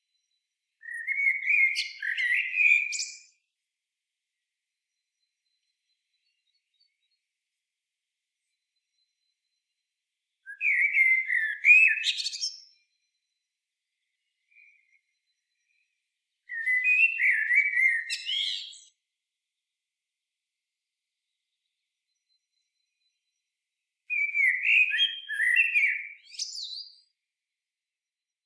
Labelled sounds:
Common Blackbird (Turdus merula)
- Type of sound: song